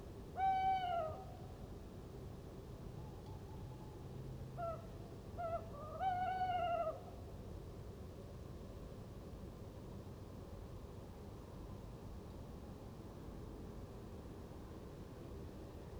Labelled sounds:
Tawny Owl (Strix aluco)
- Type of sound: song
- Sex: male
- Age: adult
- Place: Arrondissement de Caen (near Feuguerolles-Bully), Calvados, Normandie, France
- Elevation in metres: 60
- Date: 2021-10-07 4:16